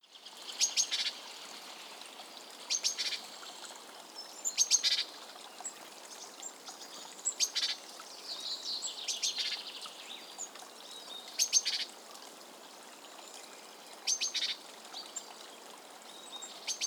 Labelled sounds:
Great Tit (Parus major)
- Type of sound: call
- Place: Sainte-Colombe-sur-Guette, Aude, Occitanie, France
- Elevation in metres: 1200
- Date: 2021-02-28 09:00